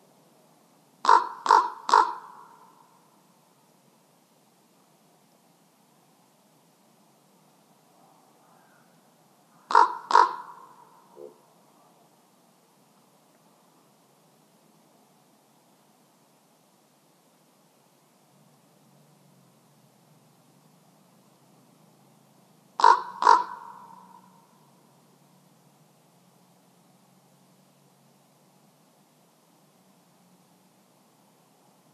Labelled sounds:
Northern Raven (Corvus corax)
- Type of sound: call